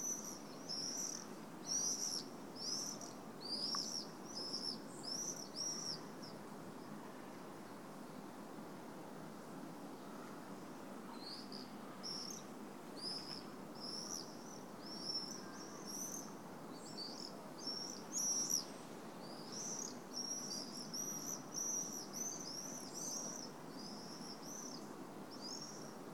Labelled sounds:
Common Swift (Apus apus)
- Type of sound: call